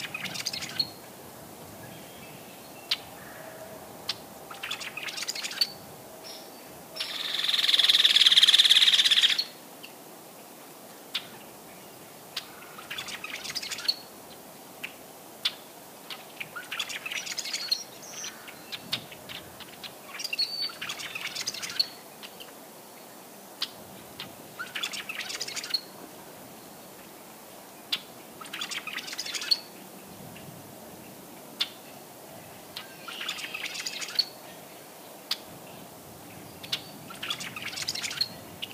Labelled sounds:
Rusty Blackbird (Euphagus carolinus)